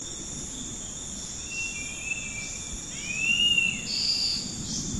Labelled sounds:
White-necked Babbler (Stachyris leucotis)
- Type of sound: call, song
- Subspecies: leucotis
- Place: Panti Bird Sanctuary, Johor, Malaysia
- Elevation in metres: 30
- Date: 2012-09-08 12:15
- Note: There are two birds. One with the song first. The second bird responds with the call